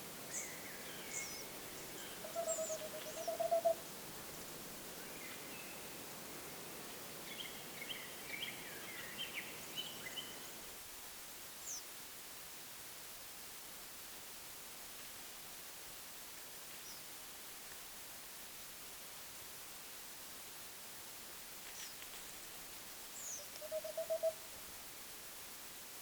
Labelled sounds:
Boreal Owl (Aegolius funereus)